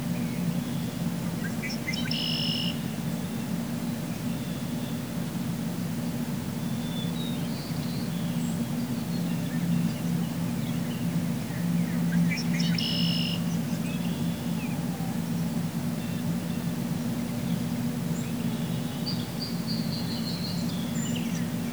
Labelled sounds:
Red-winged Blackbird (Agelaius phoeniceus)